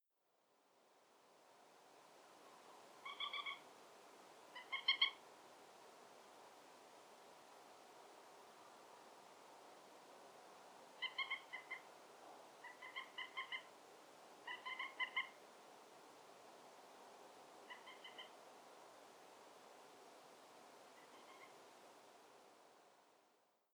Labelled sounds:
Common Moorhen (Gallinula chloropus)
- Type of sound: flight call
- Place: Arnhem, Arnhem, Gelderland, Netherlands
- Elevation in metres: 10
- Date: 2017-03-03 03:15